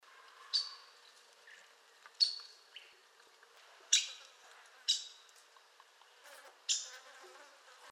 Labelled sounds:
Ladder-backed Woodpecker (Dryobates scalaris)
- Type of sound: call
- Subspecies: sinaloensis
- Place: Cañón Cieneguilla, Alamos, Sonora, MX, Mexico
- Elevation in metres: 400
- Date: 2018-05-14 08:09
- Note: a few calls; interval shortened at 0:04